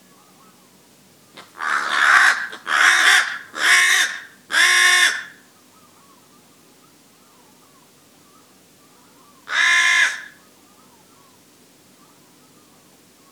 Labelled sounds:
Carrion Crow (Corvus corone)
- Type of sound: call